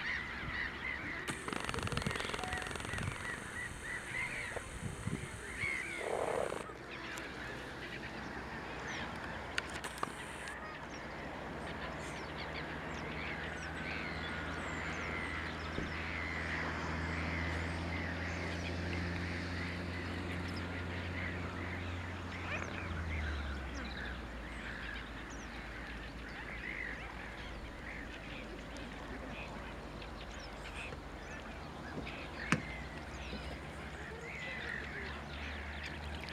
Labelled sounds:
Mute Swan (Cygnus olor)
- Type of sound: call